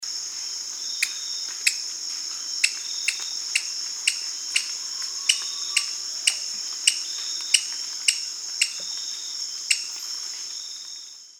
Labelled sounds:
Helmeted Pygmy Tyrant (Lophotriccus galeatus)
- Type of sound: call
- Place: Parque Nacional da Amazônia, Brazil
- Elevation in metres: 50
- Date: 2000-09-07 07:33